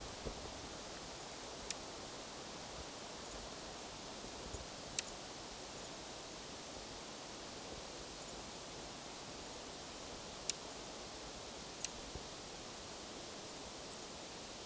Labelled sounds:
Dark-eyed Junco (Junco hyemalis)
- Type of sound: call
- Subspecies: mearnsi
- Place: Little Belt Mountains, Dry Wolf Creek area, Judith Basin County, Montana, United States
- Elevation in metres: 1700
- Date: 2017-04-02 11:33